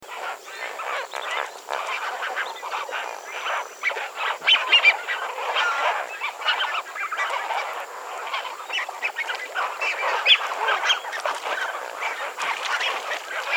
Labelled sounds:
Lesser Flamingo (Phoeniconaias minor)
- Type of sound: call
- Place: Lake Manyara National Park, road loop to lake, Babati, Arusha, Tanzania
- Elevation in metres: 950
- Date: 2017-11-01 09:01